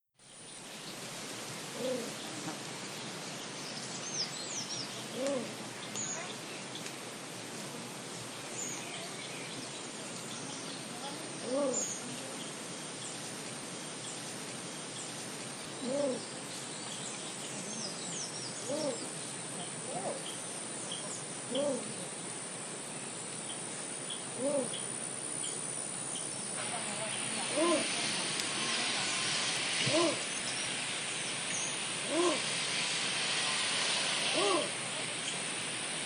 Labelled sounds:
Least Bittern (Ixobrychus exilis)
- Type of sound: song
- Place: Estrada da Fazenda, Ubatuba, São Paulo, Brazil
- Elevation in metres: 10
- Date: 2018-09-19 12:45
- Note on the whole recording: Ave oculta na vegetação de Taboas (Typha spp.) sendo impossível qualquer observação visual do indivíduo. Dia de muito sol e calor na primavera de 2018. É possível ouvir outro indivíduo da mesma espécie ao fundo. Ave respondendo ativamente ao playback. Deixei o gravador ligado até a ave terminar a sequência do canto. Gravação com uma serra elétrica ao fundo, pois próximo ao brejo há algumas casas